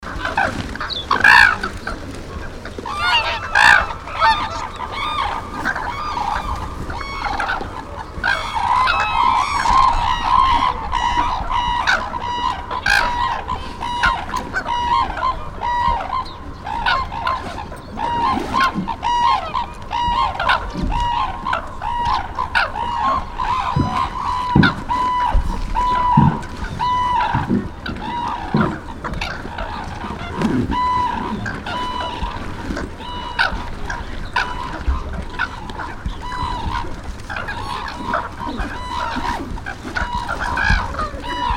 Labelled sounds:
Red-crowned Crane (Grus japonensis)
- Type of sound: call
- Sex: female, male
- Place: Kushiro, Japan
- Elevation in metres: 40
- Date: 2008-02-25 14:10
- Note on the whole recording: Sound atmosphere at the Akan International Crane Centre ... adults and juveniles ... the youngsters making the whistling sound ... lots of background noise ... parabolic reflector